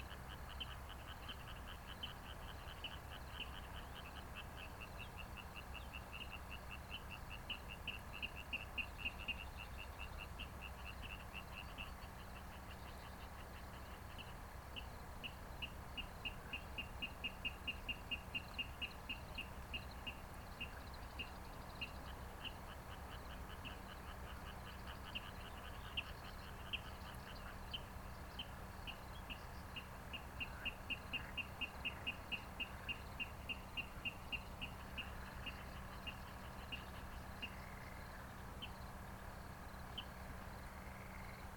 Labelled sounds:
Water Rail (Rallus aquaticus)
- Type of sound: song